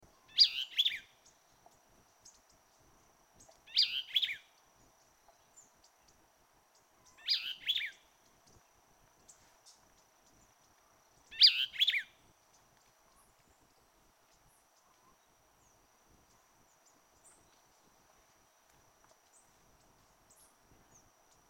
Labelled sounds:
Slaty Vireo (Vireo brevipennis)
- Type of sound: song
- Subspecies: brevipennis
- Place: Localidad Camino El Polvorín, Mexico
- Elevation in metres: 2100
- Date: 2021-10-10 08:00